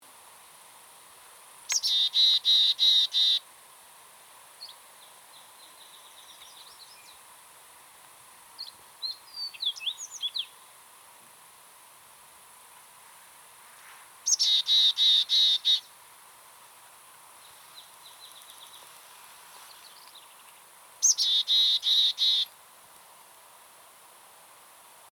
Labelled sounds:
Mountain Chickadee (Poecile gambeli)
- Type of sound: call
- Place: Stanley Camp, Humboldt County, Nevada, United States
- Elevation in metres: 1900
- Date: 2019-07-05 15:00